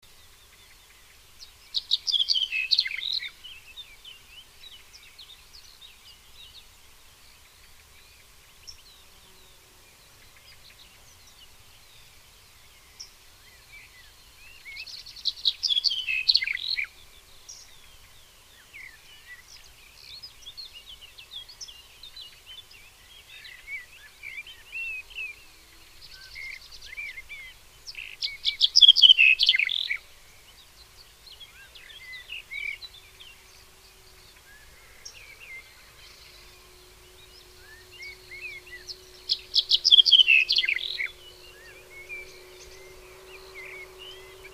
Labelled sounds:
Black-headed Bunting (Emberiza melanocephala)
- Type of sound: song
- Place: Cecima, Province of Pavia, Lombardy, Italy
- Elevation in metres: 240
- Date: 2012-06-10 09:00